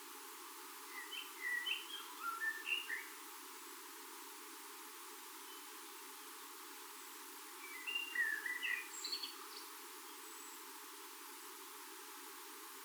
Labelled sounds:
Common Blackbird (Turdus merula)
- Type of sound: song